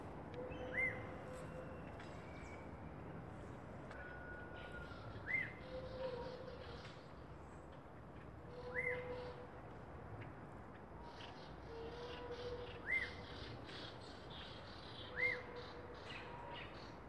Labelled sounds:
Black-backed Puffback (Dryoscopus cubla)
- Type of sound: call
- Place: Nairobi, Nairobi County, Kenya
- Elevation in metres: 1700
- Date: 2017-06-07 13:30
- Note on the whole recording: The bird was on a tree in the arboretum. Would like to know the name of the birds in the background though